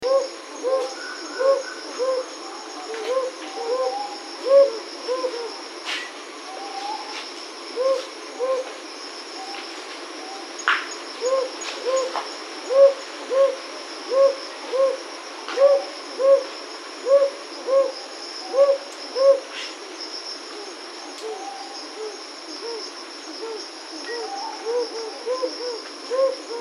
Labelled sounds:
Northern Boobook (Ninox japonica)
- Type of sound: song
- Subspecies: totogo
- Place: Ishigaki, Okinawa Prefecture, Japan
- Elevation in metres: 90
- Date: 2013-06-12 05:03
- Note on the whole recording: Response to playback - the same bird as on XC156338 and presumably its mate both calling